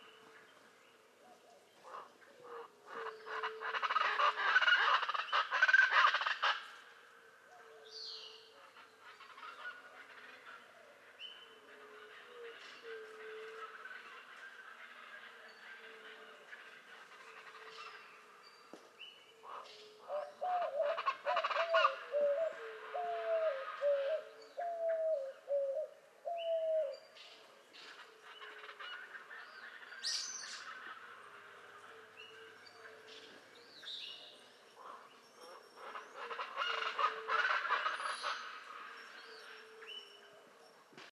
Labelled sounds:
Rufous-bellied Chachalaca (Ortalis wagleri)
- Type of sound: song